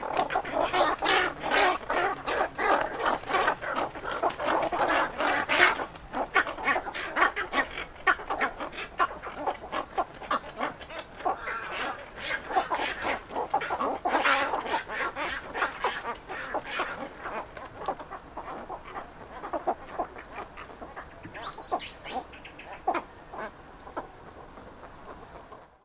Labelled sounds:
Western Cattle Egret (Bubulcus ibis)
- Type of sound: call